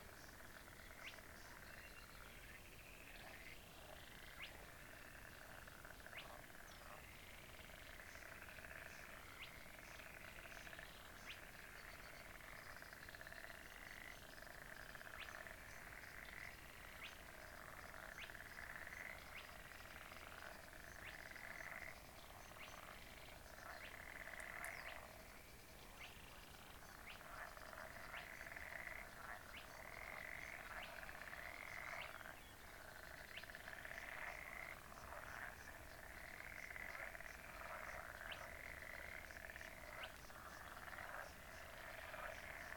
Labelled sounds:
Baillon's Crake (Zapornia pusilla)
- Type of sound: song